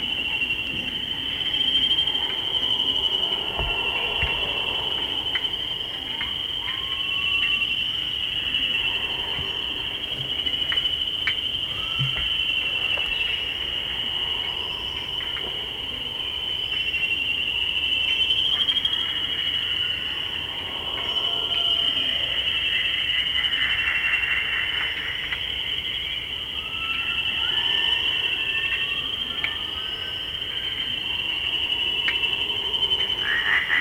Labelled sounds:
Band-tailed Guan (Penelope argyrotis)
- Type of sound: song